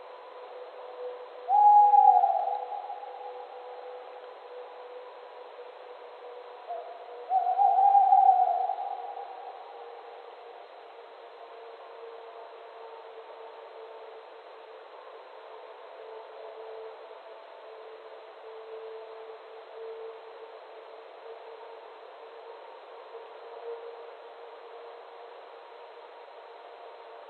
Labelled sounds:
Tawny Owl (Strix aluco)
- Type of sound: song